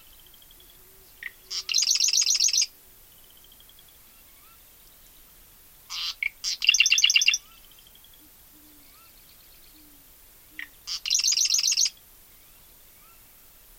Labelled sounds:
Marsh Wren (Cistothorus palustris)
- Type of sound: song